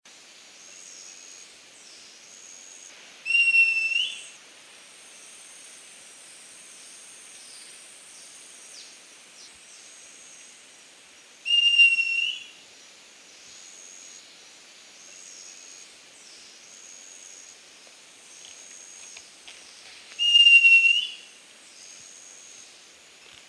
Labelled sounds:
Brown-winged Schiffornis (Schiffornis turdina)
- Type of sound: begging call
- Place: Estação Ecológica de Murici, Murici, Alagoas, Brazil
- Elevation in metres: 580
- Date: 2007-12-06 15:20
- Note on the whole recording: DCB 597-5A